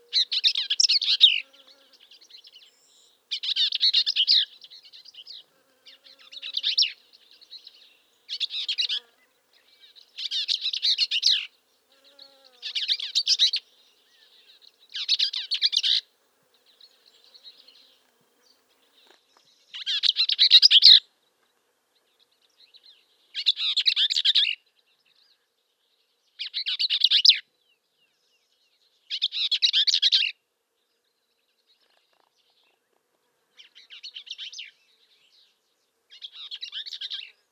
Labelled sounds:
Bell's Vireo (Vireo bellii)
- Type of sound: song